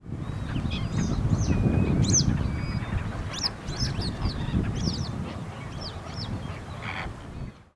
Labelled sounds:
Western Yellow Wagtail (Motacilla flava)
- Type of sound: call, flight call
- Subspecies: iberiae
- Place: Tagus Estuary Nature Reserve (near Samora Correia), Benavente, Santarém, Portugal
- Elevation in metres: 0
- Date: 2021-08-01 09:00